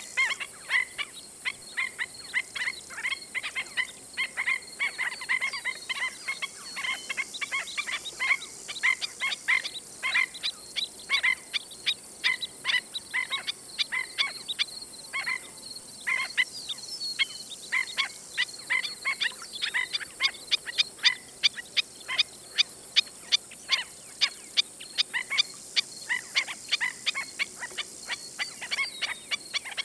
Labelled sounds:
Black-necked Stilt (Himantopus mexicanus)